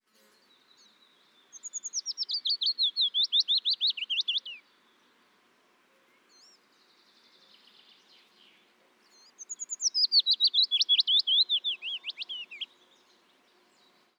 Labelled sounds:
Willow Warbler (Phylloscopus trochilus)
- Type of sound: song
- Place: Penderi, Valles pagasts, Latvia
- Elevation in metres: 40
- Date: 2019-06-10 15:39